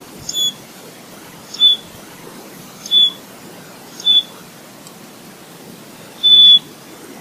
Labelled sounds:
Black Honeyeater (Sugomel niger)
- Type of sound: call
- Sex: male
- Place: Hamilton Downs Youth Camp Rd, Northern Territory, Australia
- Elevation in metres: 700
- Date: 2014-06-01 08:30